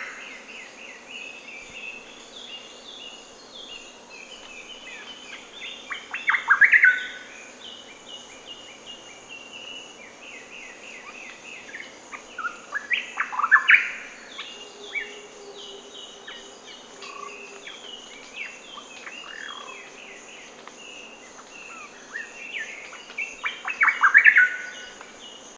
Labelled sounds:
Eastern Nicator (Nicator gularis)
- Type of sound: song